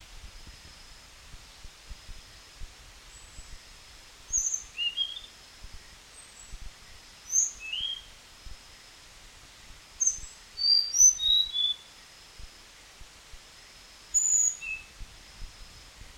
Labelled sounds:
Sunda Blue Flycatcher (Cyornis caerulatus)
- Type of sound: call, song
- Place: SAFE project, Sabah, Borneo, Malaysia
- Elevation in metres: 172
- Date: 2019-08-03 07:59